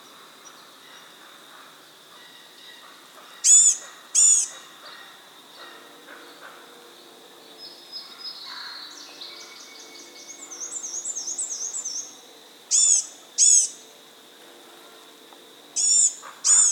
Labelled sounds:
Blue-grey Gnatcatcher (Polioptila caerulea)
- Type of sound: call